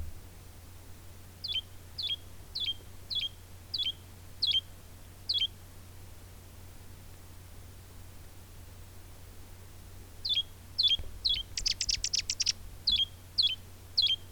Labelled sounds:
Black-hooded Sierra Finch (Phrygilus atriceps)
- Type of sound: song